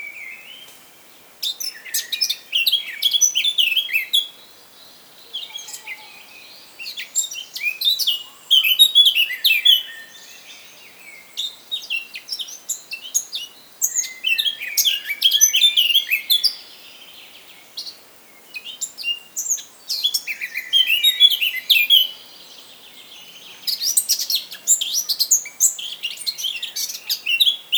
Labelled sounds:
Eurasian Blackcap (Sylvia atricapilla)
- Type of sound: song